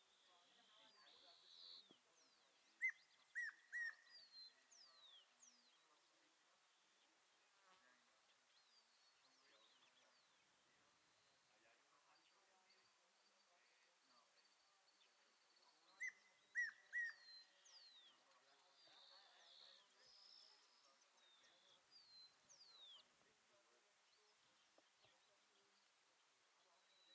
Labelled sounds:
Tawny Antpitta (Grallaria quitensis)
- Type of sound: song